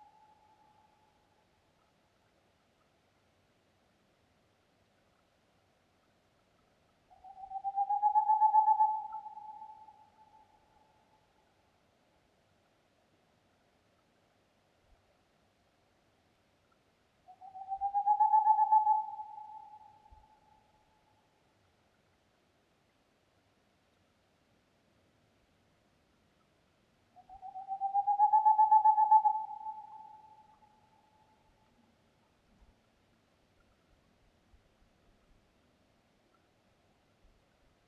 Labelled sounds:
Boreal Owl (Aegolius funereus)
- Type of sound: song